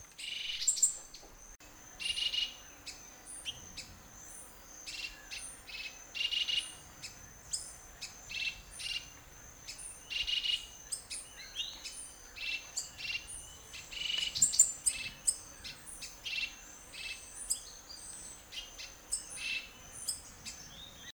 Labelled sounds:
Fulvous-vented Euphonia (Euphonia fulvicrissa)